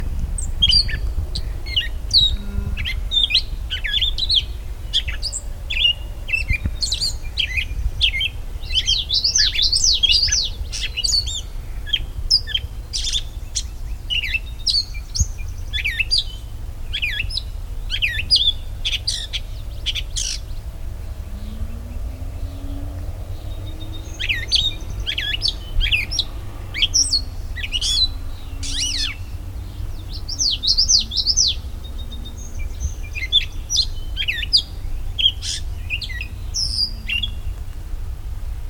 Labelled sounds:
Grey Catbird (Dumetella carolinensis)
- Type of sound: Song
- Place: Michigan, St. Clair County, United States
- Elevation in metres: 250
- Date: 2008-06-03